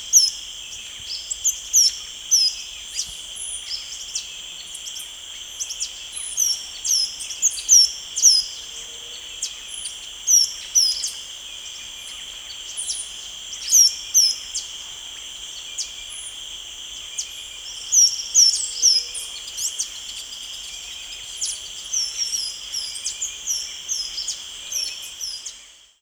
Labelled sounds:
Blue-backed Tanager (Cyanicterus cyanicterus)
- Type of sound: song